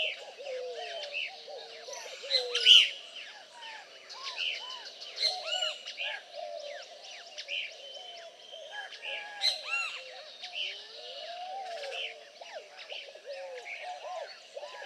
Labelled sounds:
Cassin's Kingbird (Tyrannus vociferans)
- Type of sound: call